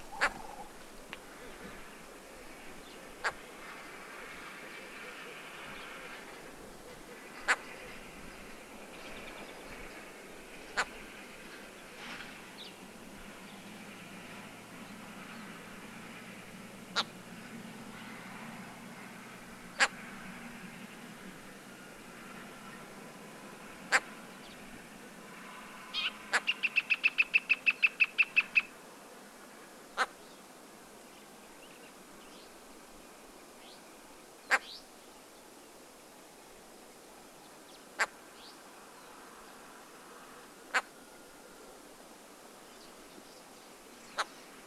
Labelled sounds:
White-bellied Go-away-bird (Crinifer leucogaster)
- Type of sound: call